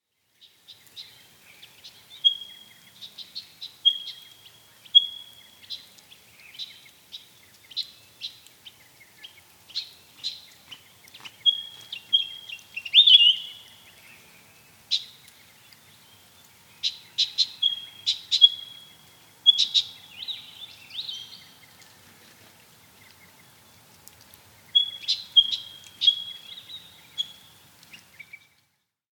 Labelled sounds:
Weebill (Smicrornis brevirostris)
- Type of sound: call, song
- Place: Litchfield Park, Northern Territory, Australia
- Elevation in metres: 80
- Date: 2012-10-25 08:00
- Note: The short, sharp whistles in this cut are from White-throated Honeyeater (Melithreptus albogularis )